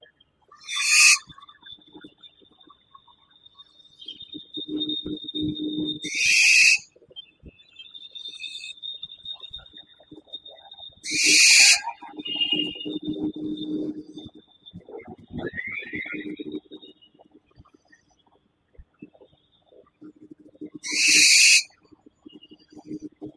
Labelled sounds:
Eastern Barn Owl (Tyto javanica)
- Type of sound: call
- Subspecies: stertens
- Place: Calcutta, Tollygunge, India
- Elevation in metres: 15
- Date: 2011-12-20 19:30
- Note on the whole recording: Saw the bird (with the help of a flash light) perched on a neighbour's roof top under the parapet. Calls like this throughout the night every night